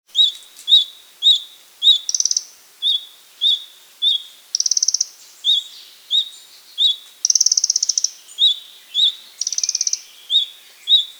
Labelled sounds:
Red-breasted Flycatcher (Ficedula parva)
- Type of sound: call
- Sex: female
- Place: Gauja National Park (near Raiskums), Raiskuma pagasts, Pārgauja Municipality, Latvia
- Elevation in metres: 80
- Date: 2014-07-18 11:30
- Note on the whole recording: Two type calls: a whistle and a rattle